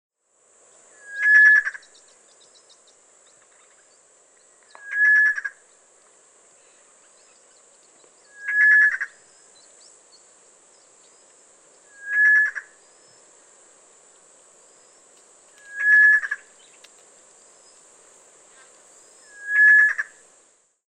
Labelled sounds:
Swamp Boubou (Laniarius bicolor)
- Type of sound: song
- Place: Mahango Game reserve, Namibia
- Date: 2016-11-18 8:00